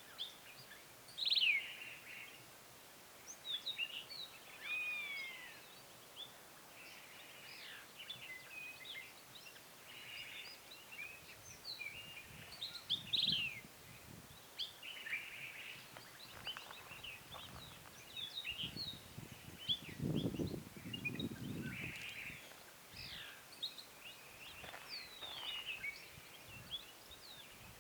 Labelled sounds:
Arabian Golden-winged Grosbeak (Rhynchostruthus percivali)
- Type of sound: call, song
- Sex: male
- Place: Al Bahah, Al Mandaq, Al Bahah Province, Saudi Arabia
- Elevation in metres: 2100
- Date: 2021-09-24 10:30
- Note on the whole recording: We had just observed a male grosbeak perched out in the open atop a dead juniper. He disappeared into a stand of live junipers from where I recorded these calls and phrases. Nothing else in the region, as far as I know, sounds like this except possibly Yemen Linnet. However, I've never heard anything similar from the linnets, which tend to be faster and more frenetic in their phrasing